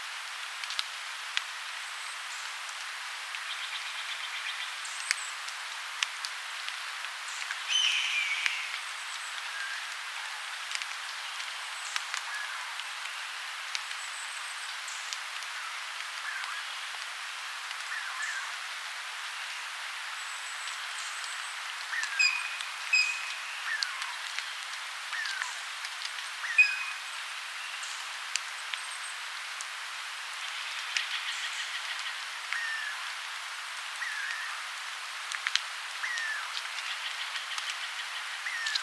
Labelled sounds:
Steller's Jay (Cyanocitta stelleri)